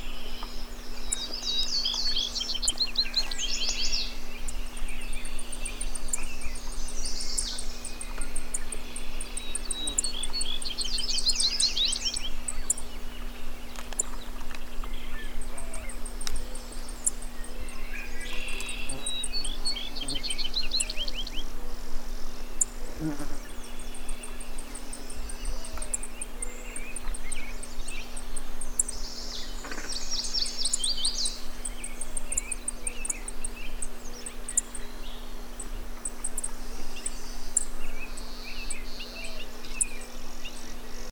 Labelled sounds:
Chipping Sparrow (Spizella passerina)
- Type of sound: call